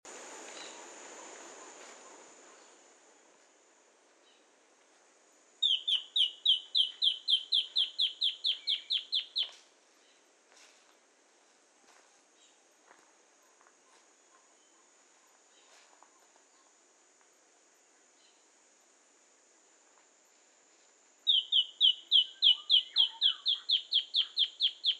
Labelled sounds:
Bare-crowned Antbird (Gymnocichla nudiceps)
- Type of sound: song
- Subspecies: nudiceps
- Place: Rio Carti, Guna Yala, Panama
- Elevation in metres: 10
- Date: 2019-08-23 13:30